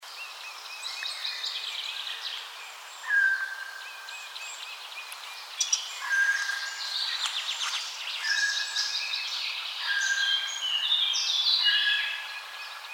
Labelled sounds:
Eurasian Jay (Garrulus glandarius)
- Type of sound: imitation
- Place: Wiechowo, Western Pomerania, Poland
- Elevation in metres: 70
- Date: 2020-05-06 07:00
- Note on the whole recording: Pygmy Owl imitation